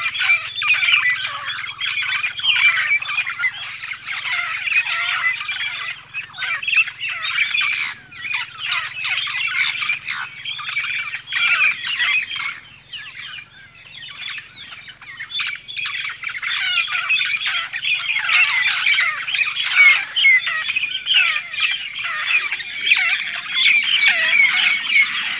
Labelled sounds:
Red-lored Amazon (Amazona autumnalis)
- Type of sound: call